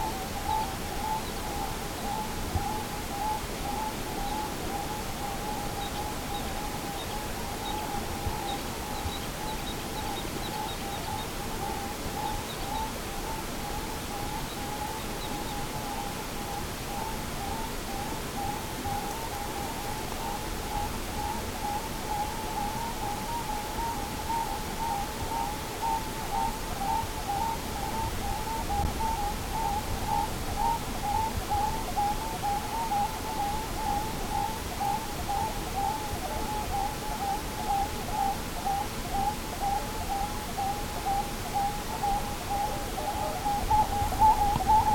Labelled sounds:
Grey-breasted Seedsnipe (Thinocorus orbignyianus)
- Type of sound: song